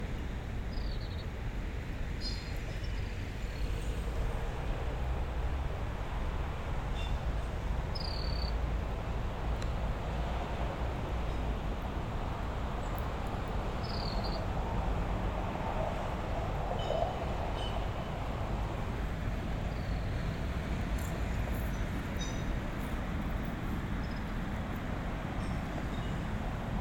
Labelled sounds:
Tufted Tit-Tyrant (Anairetes parulus)
- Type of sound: song
- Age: adult
- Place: Laguna de los patos, Isla Teja., Chile
- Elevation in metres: 10
- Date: 2023-07-19 12:30